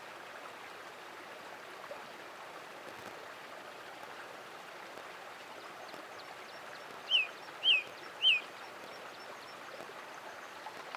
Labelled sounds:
Ring Ouzel (Turdus torquatus)
- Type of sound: song